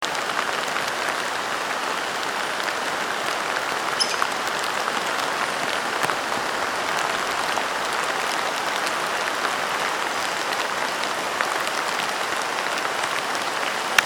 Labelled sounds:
Stripe-billed Aracari (Pteroglossus sanguineus)
- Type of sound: call, song
- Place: PNN Uramba Bahía Málaga -Buenaventura, Valle del Cauca, Colombia
- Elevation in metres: 24
- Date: 2015-07-19 09:09
- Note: Especie posada en la rama alta de un arbol. A 300 mt del mar, en un lugar de bosque humedo tropical